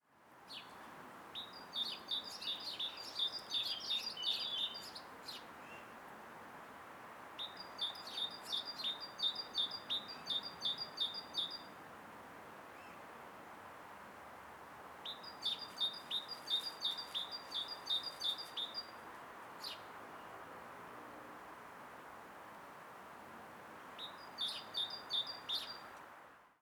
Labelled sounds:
Great Tit (Parus major)
- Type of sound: song
- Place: Aubagne, Bouches-du-Rhône, Provence-Alpes-Côte d'Azur, France
- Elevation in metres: 110
- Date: 2015-04-06 11:30